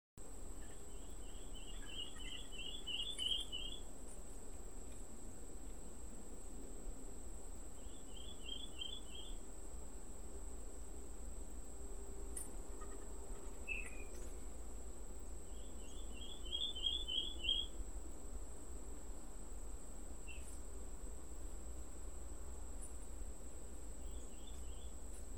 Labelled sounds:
Ashy-headed Greenlet (Hylophilus pectoralis)
- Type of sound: song
- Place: Refugio Biologico Mbaracayu, Binacional, Paraguay
- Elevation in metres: 220
- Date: 2021-09-16 12:20